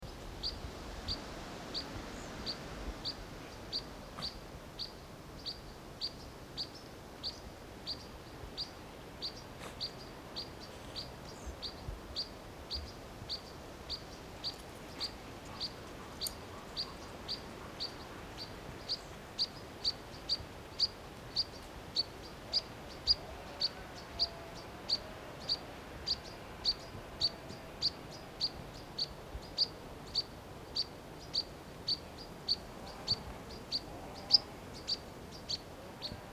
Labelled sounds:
European Pied Flycatcher (Ficedula hypoleuca)
- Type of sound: call
- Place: Sierra de Béjar (near Valverde de Valdelacasa), Salamanca, Castile and León, Spain
- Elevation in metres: 800
- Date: 2022-09-10 07:00